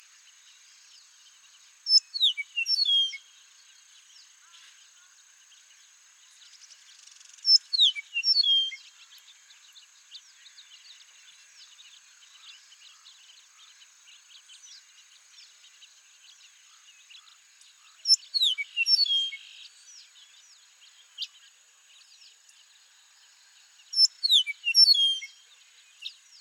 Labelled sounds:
Eastern Meadowlark (Sturnella magna)
- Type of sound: song
- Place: Reyes Etla, Reyes Etla, Oaxaca, Mexico
- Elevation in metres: 1600
- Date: 2021-06-24 08:00